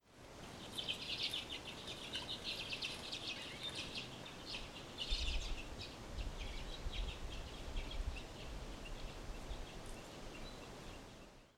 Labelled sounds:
Common Redpoll (Acanthis flammea)
- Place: Överrödå, Umeå, Västerbottens län, Sweden
- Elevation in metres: 280
- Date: 2020-02-25 11:00